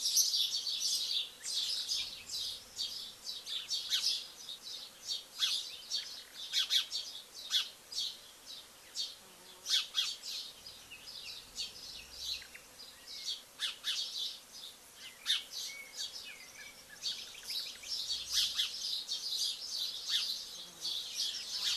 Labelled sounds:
House Sparrow (Passer domesticus)